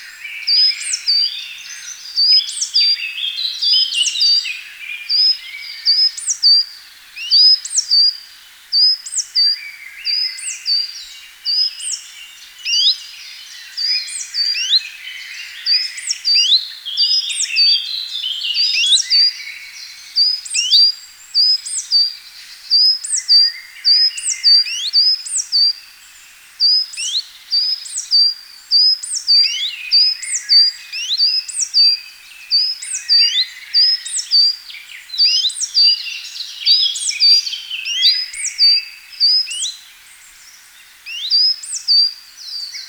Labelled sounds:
Coal Tit (Periparus ater)
- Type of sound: call